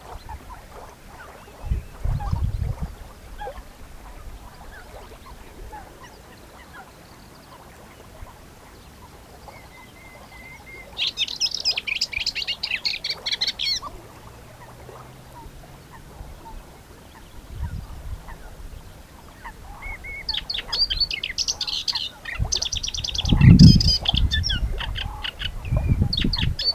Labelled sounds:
Moustached Warbler (Acrocephalus melanopogon)
- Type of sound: song